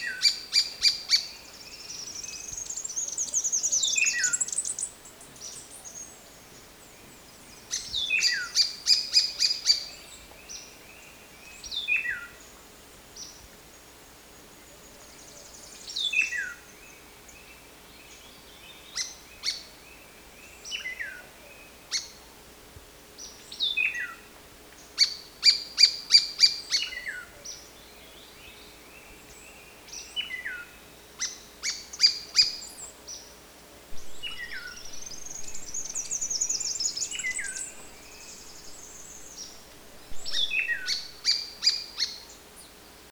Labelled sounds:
Uniform Treehunter (Thripadectes ignobilis)